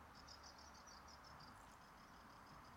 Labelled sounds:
Sardinian Warbler (Curruca melanocephala)
- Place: Alacantí (near San Vicente del Raspeig), Alicante, Comunidad Valenciana, Spain
- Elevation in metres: 90
- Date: 2021-01-19 17:30